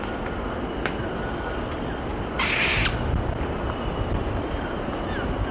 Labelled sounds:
Olive-backed Woodcreeper (Xiphorhynchus triangularis)
- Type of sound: call
- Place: Sumaco, trail to Camp 1, Provincia de Napo, Ecuador
- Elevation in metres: 1600
- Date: 2004-04-10 16:00